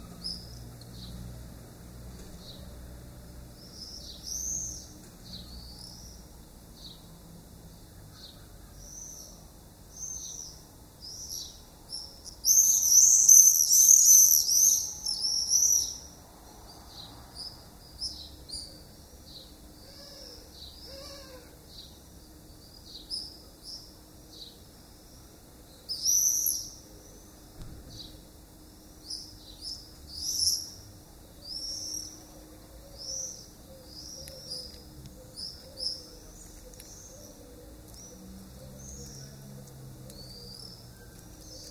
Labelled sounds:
Common Swift (Apus apus)
- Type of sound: flight call